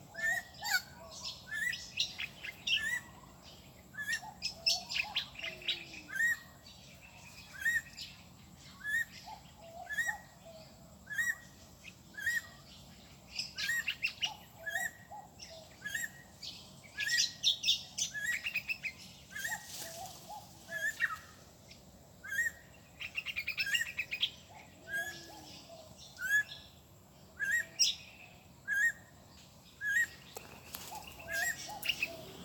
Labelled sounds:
Helmeted Friarbird (Philemon buceroides)
- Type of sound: call